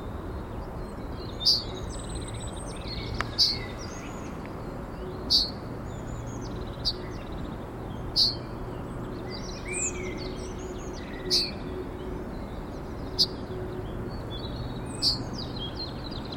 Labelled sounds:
Yellowhammer (Emberiza citrinella)
- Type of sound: call